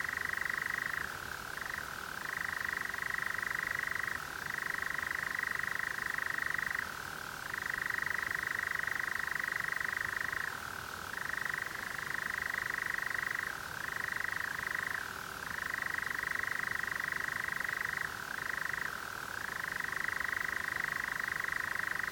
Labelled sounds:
European Nightjar (Caprimulgus europaeus)
- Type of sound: song